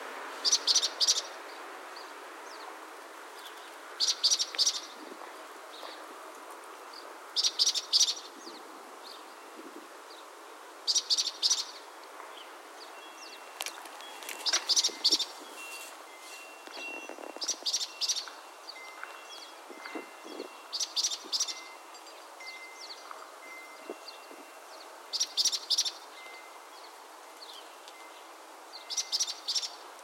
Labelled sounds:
Great Tit (Parus major)
- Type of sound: call, imitation
- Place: Gemeinde Schlins (near Schlins), Feldkirch, Vorarlberg, Austria
- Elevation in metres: 500
- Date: 2021-02-25 16:00
- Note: in a tree of a garden nearby road, sounded like Great Tit imitating a sparrow, actually two Great Tits seen, recorded with my Handy (Smart Phone)